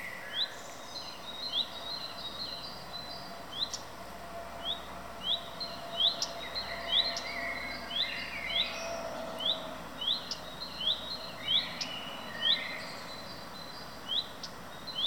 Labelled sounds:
Common Redstart (Phoenicurus phoenicurus)